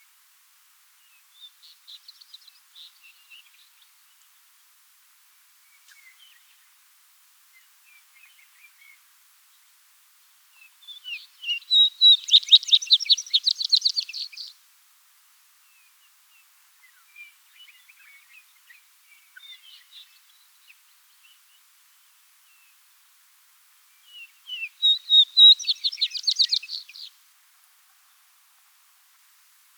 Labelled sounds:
Vesper Sparrow (Pooecetes gramineus)
- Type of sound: song